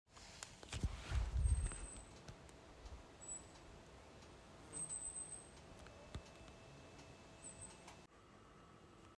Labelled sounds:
Common Firecrest (Regulus ignicapilla)
- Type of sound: call, song
- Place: Hjässatorget, Omberg, Ödeshög, Sweden
- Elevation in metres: 170
- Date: 2023-07-25 09:30
- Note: Four individuals feeding low in very old spruces